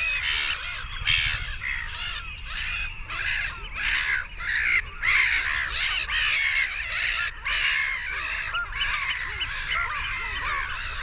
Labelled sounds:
Black-headed Gull (Chroicocephalus ridibundus)